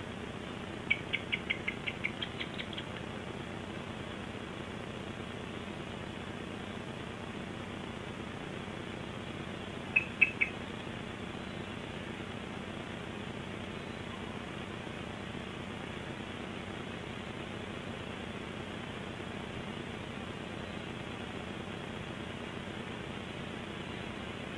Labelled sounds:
Crested Honey Buzzard (Pernis ptilorhynchus)